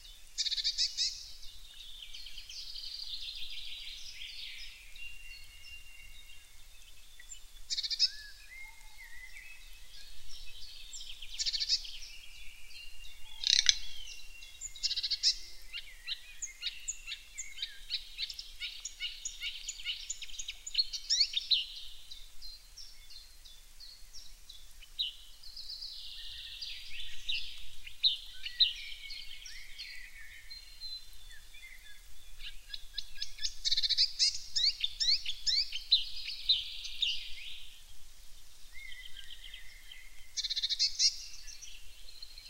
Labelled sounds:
Garganey (Spatula querquedula)
- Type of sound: call